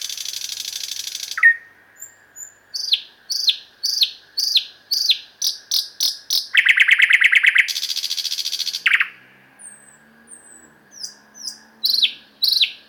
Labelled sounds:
Thrush Nightingale (Luscinia luscinia)
- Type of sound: song